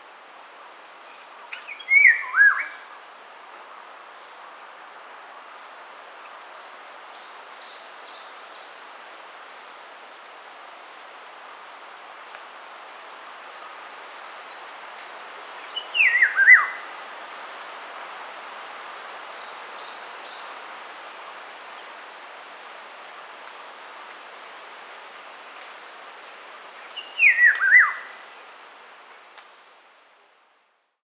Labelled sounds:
Maroon Oriole (Oriolus traillii)
- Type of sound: song